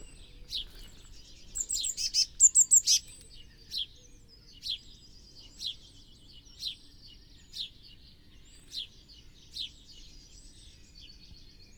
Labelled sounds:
Eurasian Blue Tit (Cyanistes caeruleus)
- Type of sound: call
- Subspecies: obscurus
- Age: adult
- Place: Ryedale District (near Helperthorpe), North Yorkshire, England, United Kingdom
- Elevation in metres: 80
- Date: 2020-04-14 06:37
- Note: Blue tit call ... dpa 4060s in parabolic to MixPre3 ... not filtered ... background noise